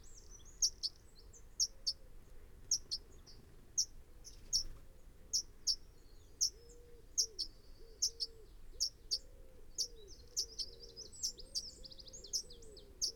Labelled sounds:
Yellowhammer (Emberiza citrinella)
- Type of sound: call